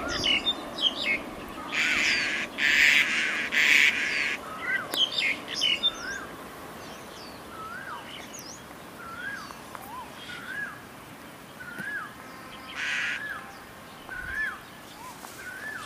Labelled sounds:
Black-collared Starling (Gracupica nigricollis)